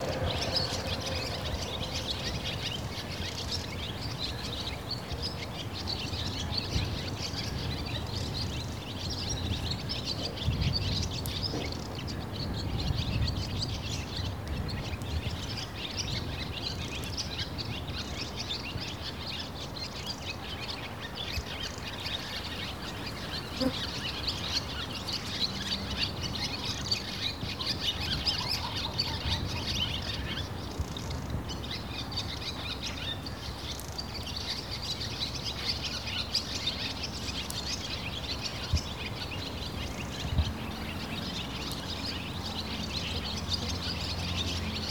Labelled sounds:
Barn Swallow (Hirundo rustica)
- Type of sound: song
- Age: adult
- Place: Taiwan, Chiayi County, Taiwan Province
- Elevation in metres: 0
- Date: 2021-01-19 13:28
- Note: About 70 Barn Swallow mixed with 15 Striated Swallow. Recorded with Sony PCM-D100 with 120 degree separating internal microphone. Normalized